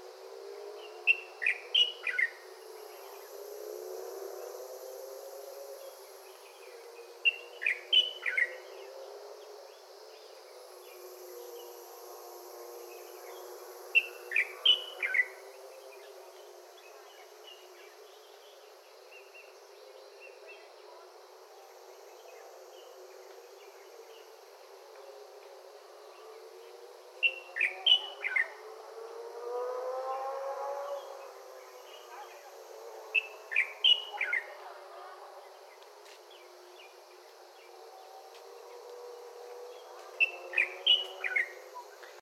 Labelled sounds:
Light-vented Bulbul (Pycnonotus sinensis)
- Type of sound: song